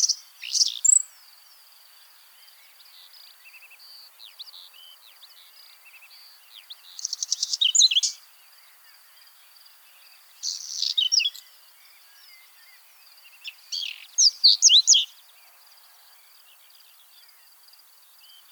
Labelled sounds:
Whinchat (Saxicola rubetra)